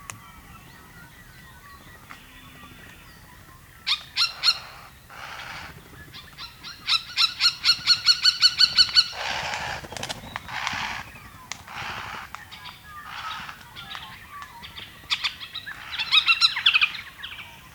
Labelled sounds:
Purple-gaped Honeyeater (Lichenostomus cratitius)